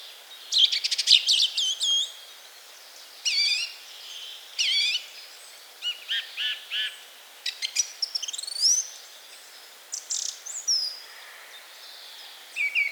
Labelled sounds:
Song Thrush (Turdus philomelos)
- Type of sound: imitation, song
- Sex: male
- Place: Ostvorpommern (near Ziethen), Mecklenburg-Vorpommern, Germany
- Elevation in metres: 0
- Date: 2021-04-17 15:20